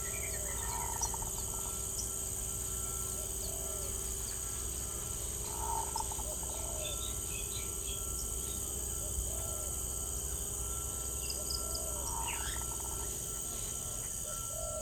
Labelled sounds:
Zebra Dove (Geopelia striata)
- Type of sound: song
- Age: adult
- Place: Singapore Kranji Marshes, Singapore
- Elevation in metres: 0
- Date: 2021-04-25 08:00